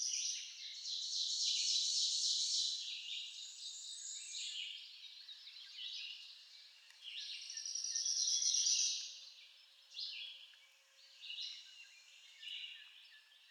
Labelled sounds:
Worm-eating Warbler (Helmitheros vermivorum)
- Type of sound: song